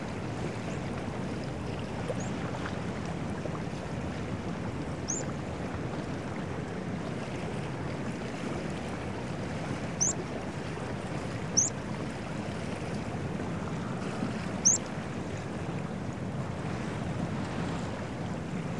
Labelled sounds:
European Rock Pipit (Anthus petrosus)
- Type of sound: flight call
- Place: Barleycove, County Cork, Ireland
- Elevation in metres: 0
- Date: 2022-11-23 08:00